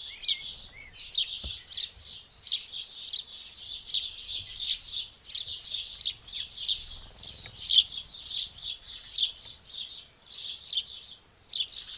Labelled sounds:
House Sparrow (Passer domesticus)